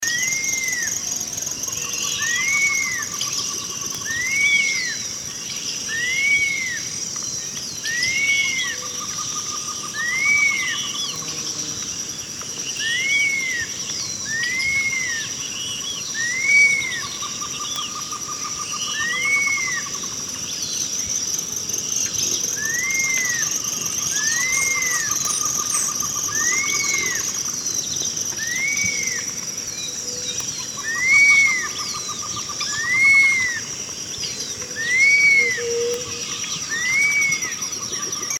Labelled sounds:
Ochraceous Attila (Attila torridus)
- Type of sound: song
- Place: Manabí: Río Ayampe, Ecuador
- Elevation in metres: 25
- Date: 1990-12-29 06:00